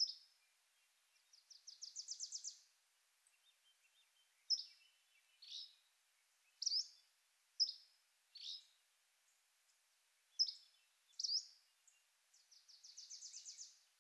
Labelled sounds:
American Dusky Flycatcher (Empidonax oberholseri)
- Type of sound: song